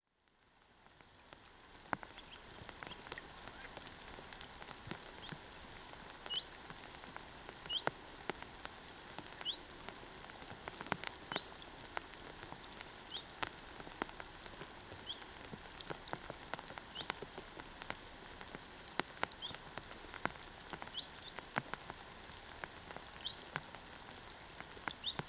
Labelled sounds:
Willow Warbler (Phylloscopus trochilus)
- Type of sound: call
- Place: Robertsfors Ö, Robertsfors Municipality, Västerbottens län, Sweden
- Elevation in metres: 0
- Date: 2023-08-22 08:00